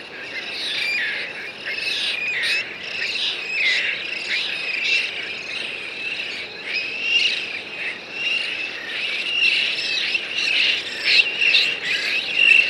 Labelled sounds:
Cassin's Auklet (Ptychoramphus aleuticus)
- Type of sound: song